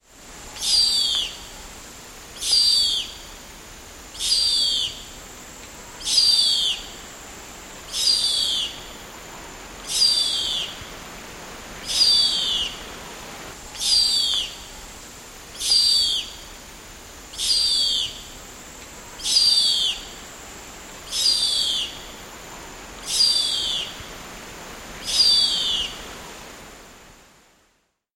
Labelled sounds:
Harpy Eagle (Harpia harpyja)
- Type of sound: begging call
- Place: Rio Grande forest reserve, Bolívar, Venezuela
- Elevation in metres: 160
- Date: 2015-02-06 00:00